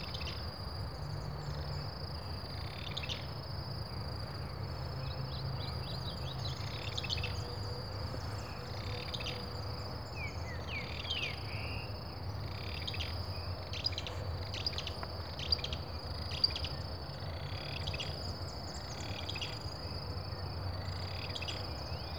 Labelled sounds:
Tawny-crowned Pygmy Tyrant (Euscarthmus meloryphus)
- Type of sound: song